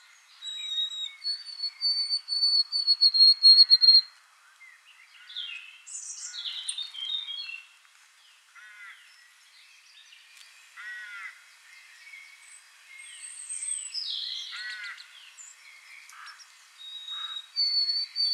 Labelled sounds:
White-throated Sparrow (Zonotrichia albicollis)
- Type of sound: song